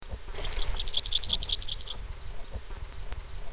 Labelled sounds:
Greater Yellow Finch (Sicalis auriventris)
- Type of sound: flight call, song
- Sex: male
- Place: Cerro Curamalal (Serranías de Ventania), Pdo. Saavedra, Pcia. Buenos Aires, Argentina
- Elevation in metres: 950
- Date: 2015-11-30 09:00
- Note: Sicalis holmbergi: Fig2AaBLL 483-01 Song (intro) in flight display. Lopez-Lanus (2017) A new species of Yellow-Finch (Thraupidae: Sicalis) from